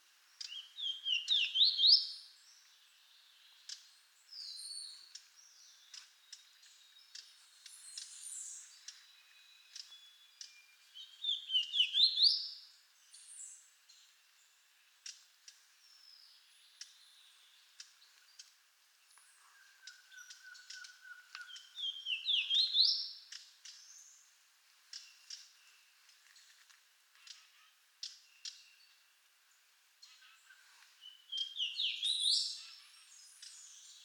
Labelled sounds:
Golden-crowned Warbler (Basileuterus culicivorus)
- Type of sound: song